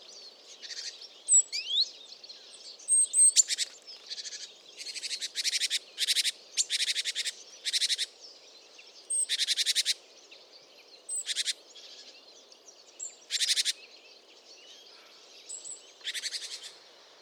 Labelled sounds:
Great Tit (Parus major)